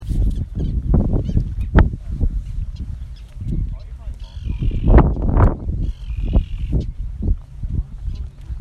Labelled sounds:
Common Tern (Sterna hirundo)
- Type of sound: call, flight call
- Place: Yancheng Shi, Jiangsu Sheng, China
- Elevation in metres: 10
- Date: 2019-04-20 12:00